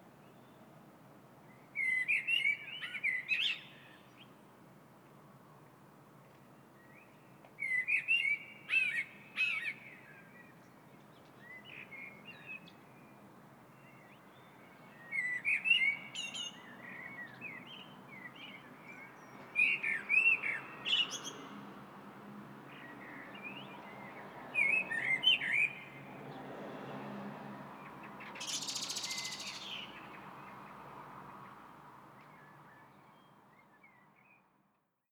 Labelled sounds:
Common Blackbird (Turdus merula)